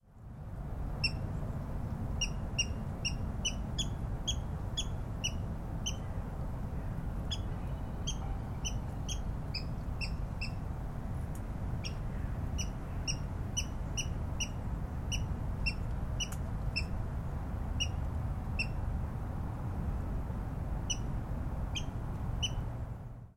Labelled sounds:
Water Rail (Rallus aquaticus)
- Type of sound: call
- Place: Baden-Württemberg (near Dotternhausen), Tübingen, Baden-Württemberg, Germany
- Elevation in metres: 650
- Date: 2016-09-17 16:00